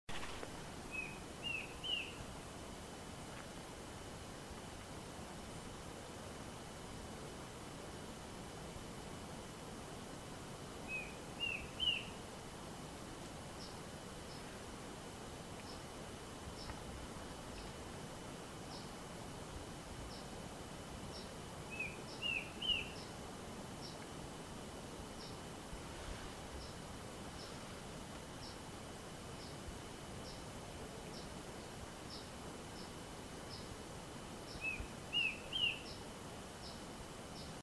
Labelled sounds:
Cundinamarca Antpitta (Grallaria kaestneri)
- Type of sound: song
- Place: Colombia Farallones de Medina (Cundinamarca), Colombia
- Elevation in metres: 1900
- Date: 2011-02-06 08:00